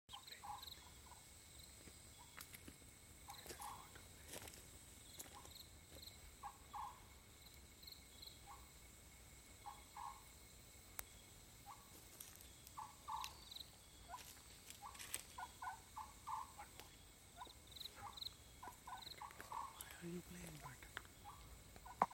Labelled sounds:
Oriental Scops Owl (Otus sunia)
- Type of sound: call
- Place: Bicholim (near Usgao-Ganjem VP), North Goa, Goa, India
- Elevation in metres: 220
- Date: 2017-12-09 22:28